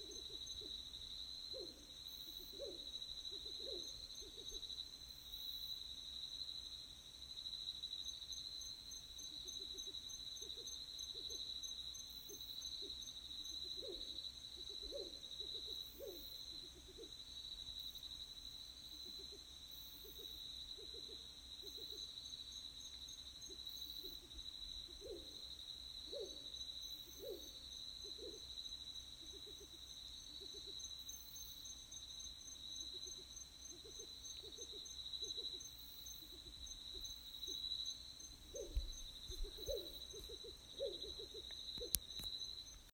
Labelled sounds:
Mottled Owl (Strix virgata)